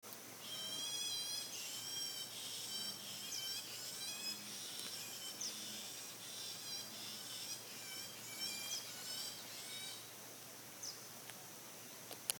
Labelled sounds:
Loggerhead Shrike (Lanius ludovicianus)
- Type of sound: call
- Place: Winterhaven, Imperial, California, United States
- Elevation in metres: 60
- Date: 2013-06-25 06:00